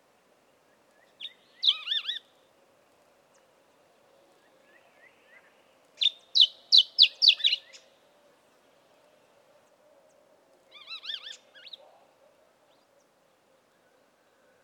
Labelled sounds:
Cape Bunting (Emberiza capensis)